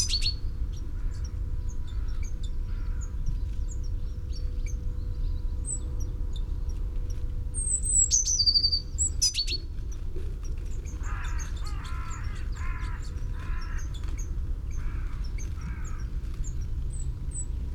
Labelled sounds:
Great Tit (Parus major)
- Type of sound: call